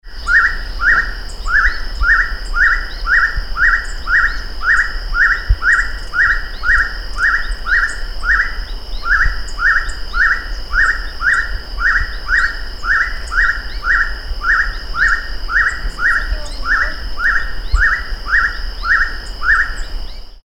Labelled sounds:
Stripe-faced Wood Quail (Odontophorus balliviani)
- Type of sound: song
- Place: Rocotal, Manu Road, Cusco, Peru
- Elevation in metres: 2050
- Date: 2008-10-03 16:00
- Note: In response to canned tape